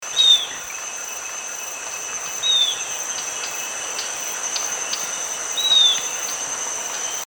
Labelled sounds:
Red-fronted Antpecker (Parmoptila rubrifrons)
- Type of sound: call
- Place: Ankasa NR, Ghana
- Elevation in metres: 100
- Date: 2016-04-11